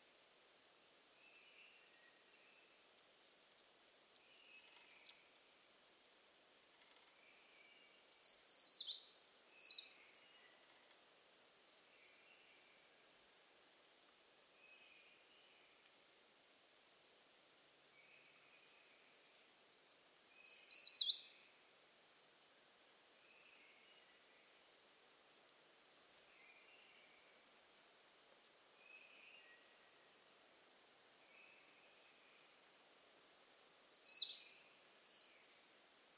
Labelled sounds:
Eurasian Treecreeper (Certhia familiaris)
- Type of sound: song